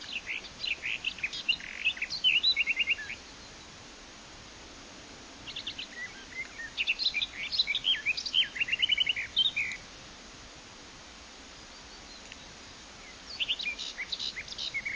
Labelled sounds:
Garden Warbler (Sylvia borin)
- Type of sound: song